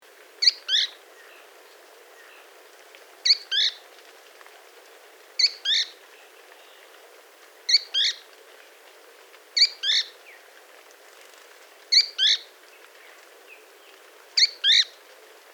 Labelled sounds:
Azara's Spinetail (Synallaxis azarae)
- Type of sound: song
- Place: Chucho Acha, Peru
- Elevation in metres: 3150
- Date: 2009-11-26 08:40
- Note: the different song type in the Mantaro Valley. Surely at least an undescribed subspecies?